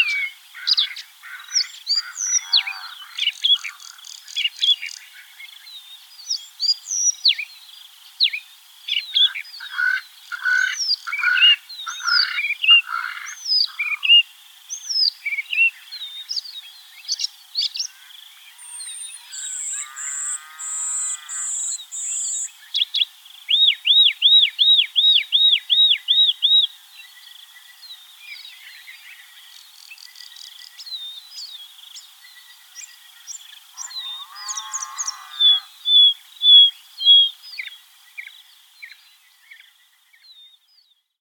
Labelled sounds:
Kalahari Scrub Robin (Cercotrichas paena)